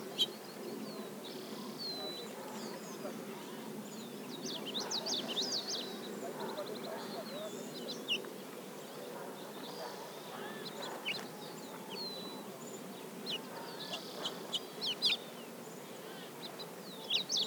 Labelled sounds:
Common Yellowthroat (Geothlypis trichas)
- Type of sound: song